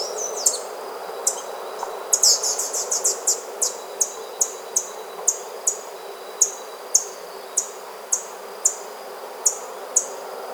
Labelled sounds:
Guira Tanager (Hemithraupis guira)